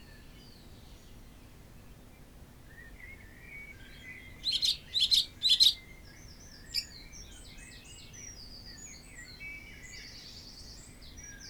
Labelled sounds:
Barn Swallow (Hirundo rustica)
- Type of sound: song